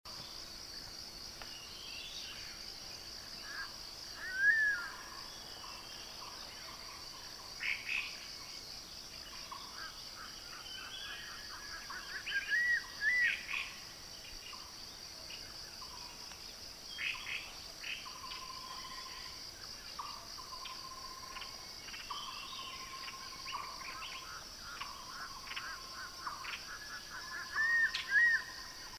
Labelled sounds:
Crested Serpent Eagle (Spilornis cheela)
- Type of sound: call
- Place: Huben, Taiwan
- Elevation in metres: 240
- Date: 2009-04-27 10:30